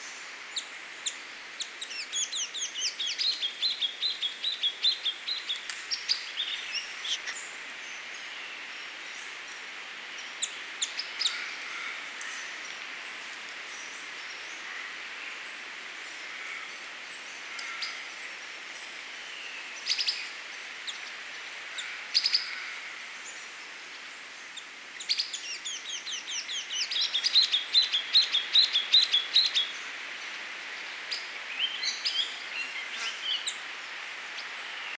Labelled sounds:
Strong-billed Honeyeater (Melithreptus validirostris)
- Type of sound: song